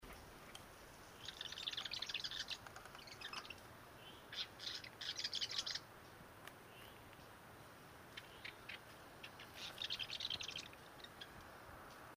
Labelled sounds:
Marsh Wren (Cistothorus palustris)
- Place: Fort Pickens, Escambia County, Florida, United States
- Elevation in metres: 0
- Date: 2021-10-23 14:26
- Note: Recording unedited